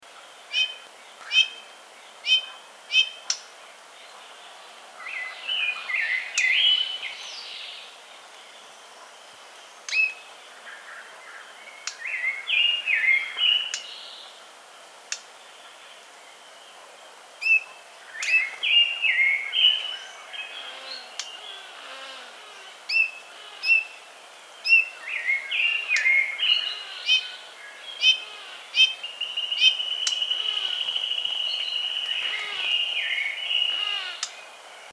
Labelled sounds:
Rubeho Akalat (Sheppardia aurantiithorax)
- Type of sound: call
- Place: Ukaguru Mts., Tanzania
- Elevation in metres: 1900
- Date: 2017-10-14 16:08